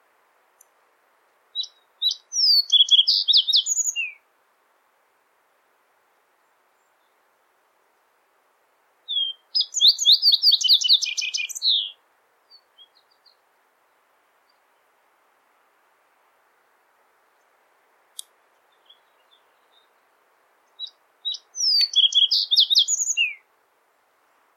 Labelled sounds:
Thick-billed Fox Sparrow (Passerella megarhyncha)
- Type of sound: song